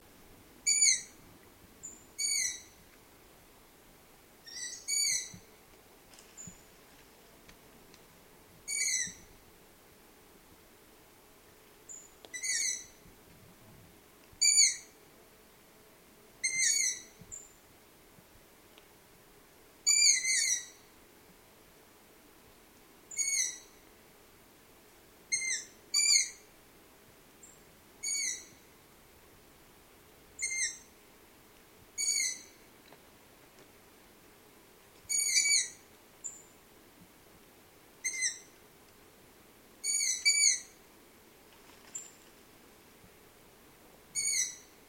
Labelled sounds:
Long-eared Owl (Asio otus)
- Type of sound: begging call
- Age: juvenile
- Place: Lake Hughes Road, Los Angeles County, California, United States
- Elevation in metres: 600
- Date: 2016-05-20 20:09
- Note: Fledgling begging calls recorded about 15 minutes after sunset. There were four fledglings and at least three were vocalizing. All four birds had fledged. Recorded in thick trees along a riparian corridor with an active creek. Equipment: Sony PCM-M10, Sennheiser ME62, and a Telinga 22 inch parabola. Modifications to the file: Cropped